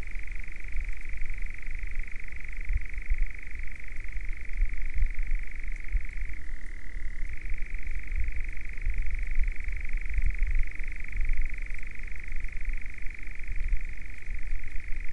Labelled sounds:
European Nightjar (Caprimulgus europaeus)
- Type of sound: song